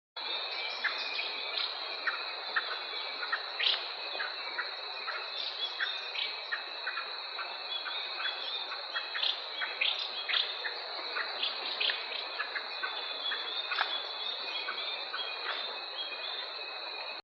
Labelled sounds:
Mountain Illadopsis (Illadopsis pyrrhoptera)
- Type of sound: call
- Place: Nyungwe Forest, Rwanda
- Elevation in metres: 2545
- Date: 2010-11-18 09:11
- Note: pair of birds working their way through some dense shrub and undergrowth